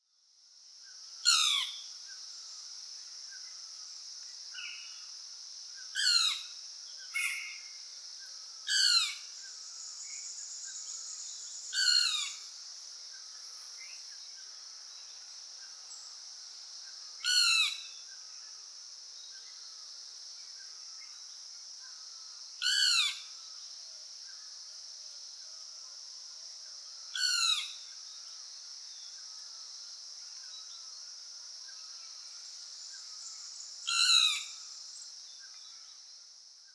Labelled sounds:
Great Barbet (Psilopogon virens)
- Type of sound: call
- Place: Gokarna Forest Resort, Kathmandu, Nepal
- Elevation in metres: 1400
- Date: 2023-10-08 06:15